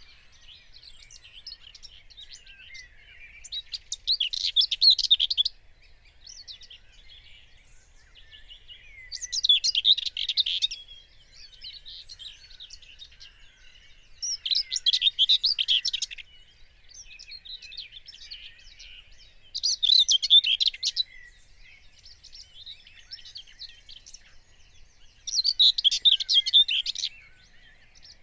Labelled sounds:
Common Whitethroat (Curruca communis)